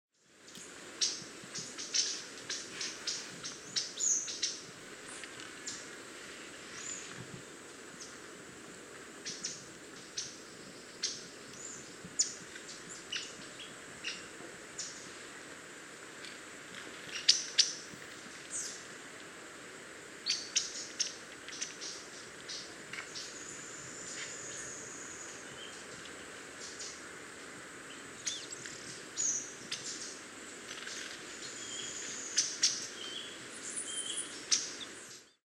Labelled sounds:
Dusky-faced Tanager (Mitrospingus cassinii)
- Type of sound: call
- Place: Altos del Maria area, Panama
- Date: 2015-02-26 12:00